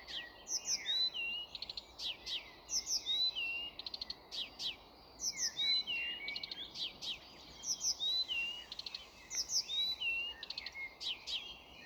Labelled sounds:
Blyth's Reed Warbler (Acrocephalus dumetorum)
- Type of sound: song